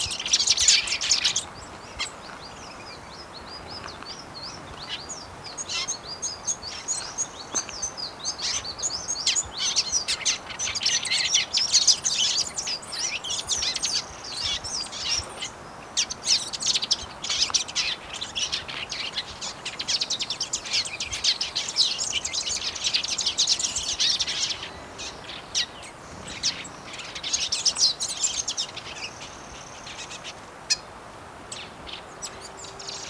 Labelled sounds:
Black-and-white Seedeater (Sporophila luctuosa)
- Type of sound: song